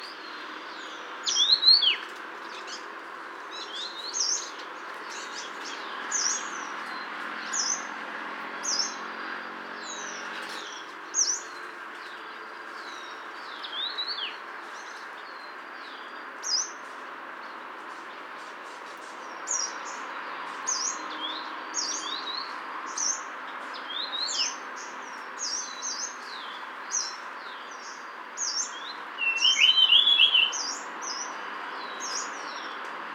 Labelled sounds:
Yellow-browed Warbler (Phylloscopus inornatus)
- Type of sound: call, song
- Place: Xiding Eryanping Trail, Fanlu Township, Chiayi County, Taiwan
- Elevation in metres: 1300
- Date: 2018-03-21 09:40
- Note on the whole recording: Around 10m away. This is the combination of two recording of the same bird. Tascam DR100 MKIII + Telinga Stereo MKII + 22" Parabola